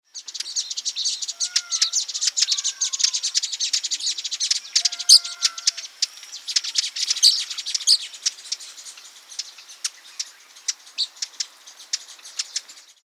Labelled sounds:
Bronze Mannikin (Spermestes cucullata)
- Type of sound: call
- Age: adult, juvenile
- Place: Kamfinsa Area, Copperbelt Province, Zambia
- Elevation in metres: 1200
- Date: 2020-06-09
- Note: adult calls at 0:05, 0:07 and 0:08; other calls are juveniles